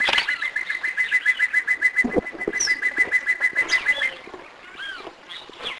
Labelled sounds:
Great Black Hawk (Buteogallus urubitinga)
- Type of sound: song
- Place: Llanos - Hato El Cedral, Venezuela
- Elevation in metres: 50